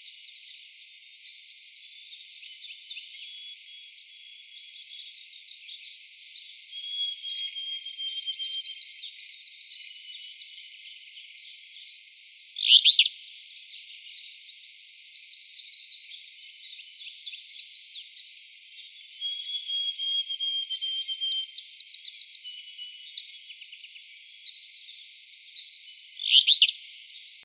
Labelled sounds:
Alder Flycatcher (Empidonax alnorum)
- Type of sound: song